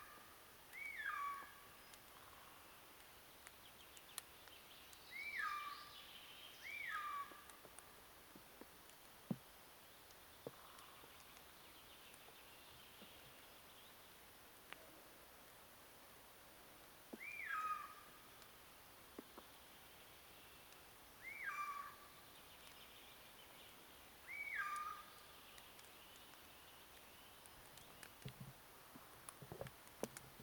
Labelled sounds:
Eurasian Jay (Garrulus glandarius)